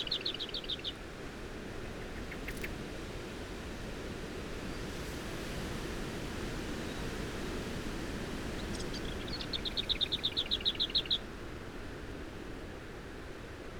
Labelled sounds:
Lesser Whitethroat (Curruca curruca)
- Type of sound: song